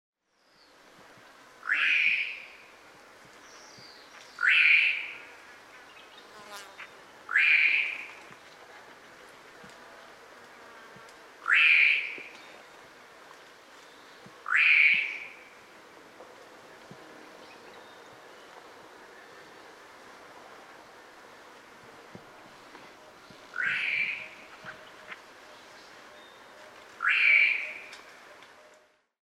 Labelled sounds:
Slate-colored Boubou (Laniarius funebris)
- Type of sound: call
- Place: Sof Omar, Ethiopia
- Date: 2015-12-11 9:30